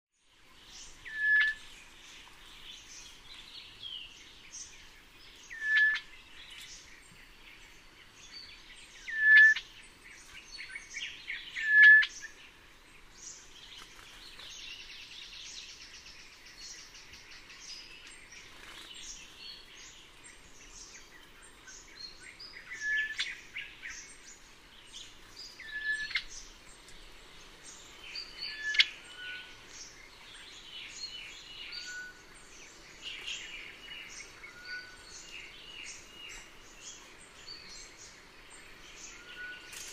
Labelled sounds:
Rwenzori Batis (Batis diops)
- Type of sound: song
- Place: Ruhija, Bwindi Impenetrable Forest, Kisoro, Western Region, Uganda
- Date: 2022-06-29 07:00